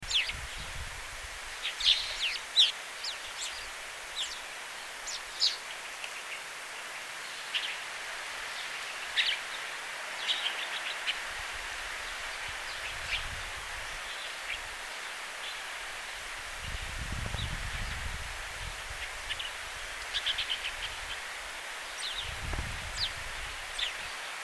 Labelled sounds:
Grey-crowned Rosy Finch (Leucosticte tephrocotis)
- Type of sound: call
- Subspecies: umbrina
- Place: St. Paul Island, Pribilof's, Alaska, United States
- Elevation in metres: 60
- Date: 2015-05-25 14:21